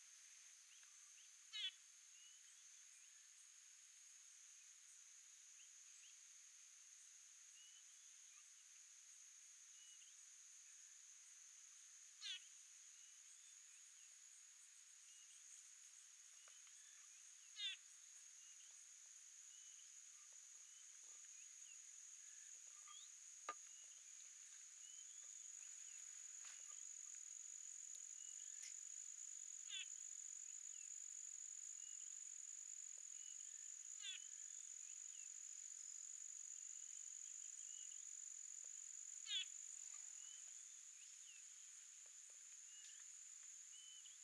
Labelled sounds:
Black-vented Oriole (Icterus wagleri)
- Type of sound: call
- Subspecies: wagleri
- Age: adult
- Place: San Andrés de la Cal, Morelos, Mexico
- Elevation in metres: 1600
- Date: 2020-08-22 07:00
- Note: micrófono parabólico MA1Len 13" en Tascam DR-40X